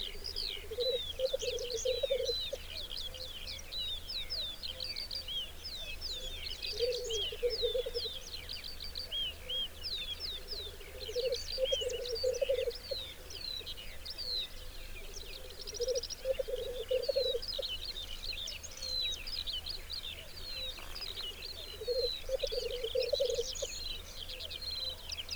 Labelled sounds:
Black Grouse (Lyrurus tetrix)
- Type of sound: song